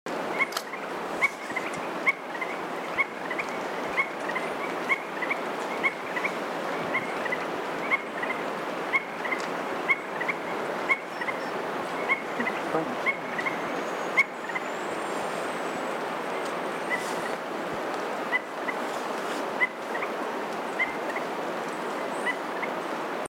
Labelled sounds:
Junin Tapaculo (Scytalopus gettyae)
- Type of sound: alarm call
- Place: Satipo road, Junin, Peru
- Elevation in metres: 2970
- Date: 2003-06-20
- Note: Initially uploaded as "Satipo road form " of S.macropus